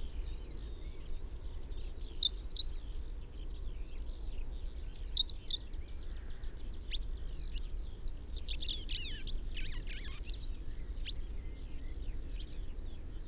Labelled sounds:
Western Yellow Wagtail (Motacilla flava)